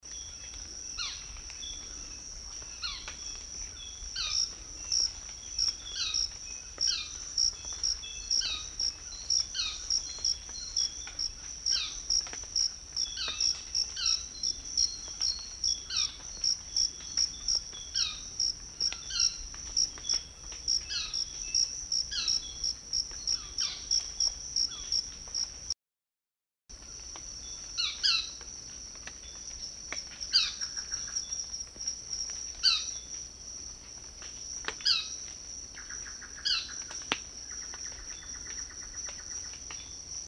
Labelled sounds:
Saffron-crested Tyrant-Manakin (Neopelma chrysocephalum)
- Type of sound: call
- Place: Manaus. BR174 km 45, Brazil
- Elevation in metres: 80
- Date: 2001-07-09 06:05
- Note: campinarana - 2 cuts, natural and after playback